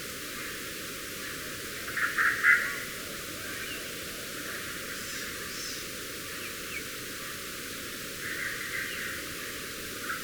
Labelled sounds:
Little Greenbul (Eurillas virens)
- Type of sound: song